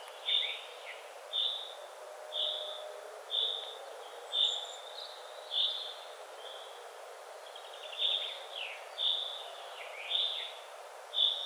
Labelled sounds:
Common Chaffinch (Fringilla coelebs)